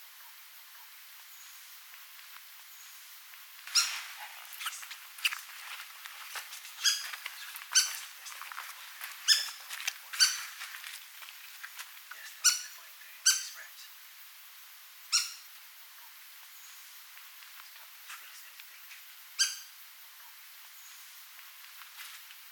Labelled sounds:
White-eared Myza (Myza sarasinorum)
- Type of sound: call
- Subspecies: sarasinorum
- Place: Lore Lindu National Park, Poso Regency, Sulawesi Tengah, Indonesia
- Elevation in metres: 1500
- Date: 2022-09-08 10:30